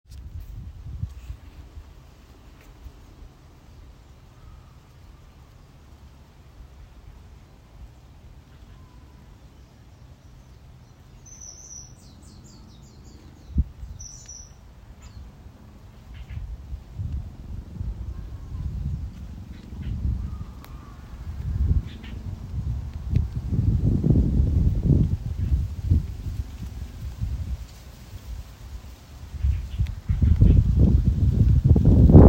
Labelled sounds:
Common Kingfisher (Alcedo atthis)
- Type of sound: call
- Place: Kin, Okinawa Prefecture, Japan
- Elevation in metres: 4
- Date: 2022-03-19 13:30
- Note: Bird heard in mangroves near the Okukubi River at low tide. Clear day with light breezes, rain from a large system out of the west had passed through 2 days before. Frequently repeating calls heard in recordings. Recorded the bird and played it back to attempt to draw it out. Bird responded immediately to the point where I wasn't not sure what sounds were coming from my recording and which were coming from the bird. Sounded almost like an echo, with the bird responding to each call in the recording. Bird never appeared, but continued to call for about 20 minutes, off-and-on, before become silent or moving on. I have been going through recordings of various Leaf Warblers on both Xeno-Canto and eBird but cannot find a similar match. Bird begins its call at the 0:11 mark and calls twice with a 2 second gap between calls. After posting here in the Mystery Bird Forum, I as guided to Common Kingfisher